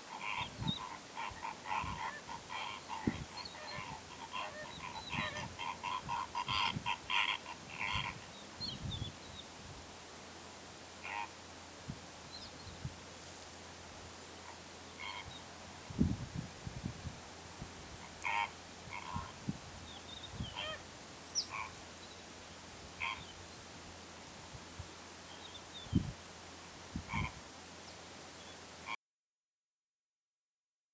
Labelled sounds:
Greater Flamingo (Phoenicopterus roseus)
- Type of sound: call